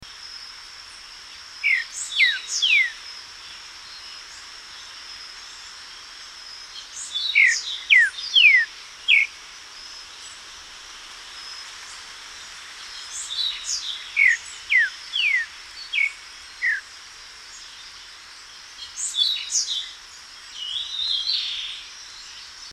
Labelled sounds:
Streaked Saltator (Saltator striatipectus)
- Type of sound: song
- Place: El Campano, above Minca, Santa Marta Mountains, Colombia
- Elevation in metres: 1300
- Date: 2019-06-01 10:42